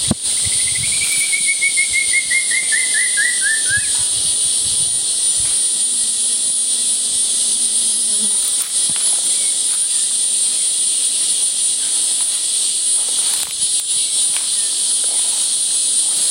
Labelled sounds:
Ivory-billed Woodcreeper (Xiphorhynchus flavigaster)
- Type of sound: song
- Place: Reserva El Jaguar, Jinotega, Nicaragua
- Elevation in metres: 1300
- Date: 2021-04-23 11:30
- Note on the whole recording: Recording not changed significantly. Bird singing in broadleaf forest in the upper canopy